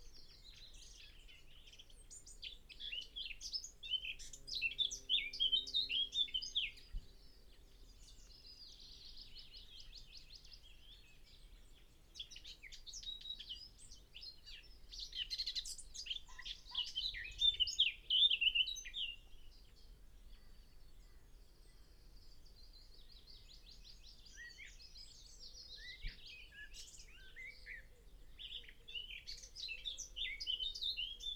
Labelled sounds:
Eurasian Blackcap (Sylvia atricapilla)
- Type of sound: song